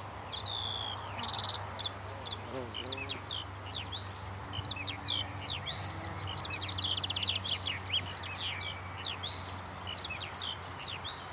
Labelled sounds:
Eurasian Skylark (Alauda arvensis)
- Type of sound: song